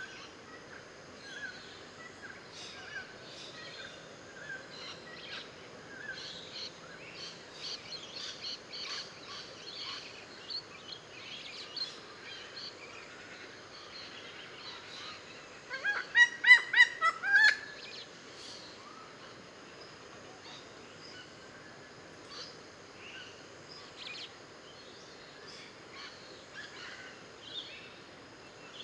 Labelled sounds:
Noisy Friarbird (Philemon corniculatus)
- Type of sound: song